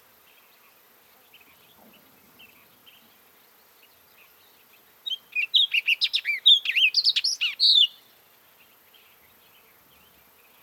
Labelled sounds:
Orchard Oriole (Icterus spurius)
- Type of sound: song